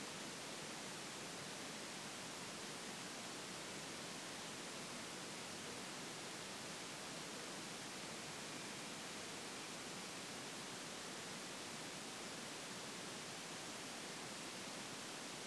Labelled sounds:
Western Barn Owl (Tyto alba)
- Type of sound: nocturnal flight call